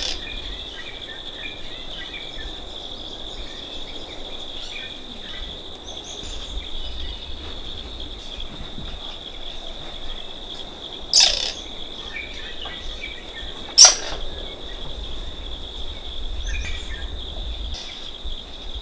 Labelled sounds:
Blue Coua (Coua caerulea)
- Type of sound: call